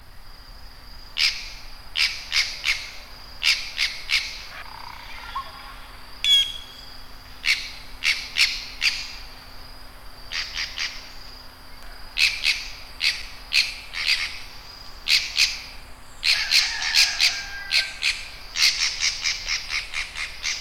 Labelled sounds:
Inca Jay (Cyanocorax yncas)
- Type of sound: call
- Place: Caripe area, Monagas, Venezuela
- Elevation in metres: 900
- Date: 1995-01-22 08:00
- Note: ID certainty 100%. (Archiv. tape 15 side A track 31 seq. A)